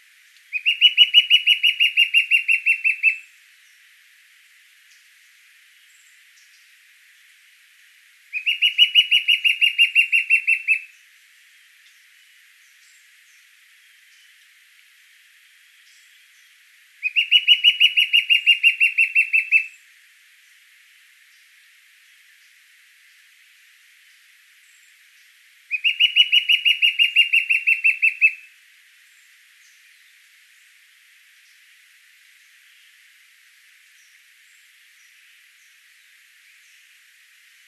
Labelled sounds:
Western Fire-eye (Pyriglena maura)
- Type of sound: song